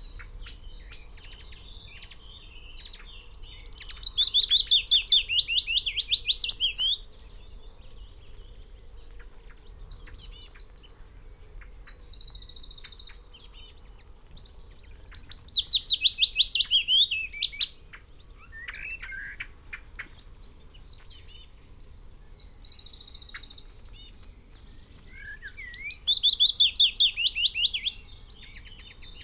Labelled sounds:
Willow Warbler (Phylloscopus trochilus)
- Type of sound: song